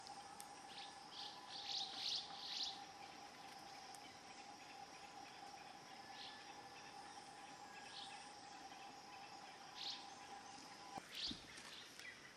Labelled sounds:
Southern Rough-winged Swallow (Stelgidopteryx ruficollis)
- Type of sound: song
- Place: Tapete verde - Parauapebas, Pará, Brazil
- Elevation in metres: 170
- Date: 2023-09-08 7:38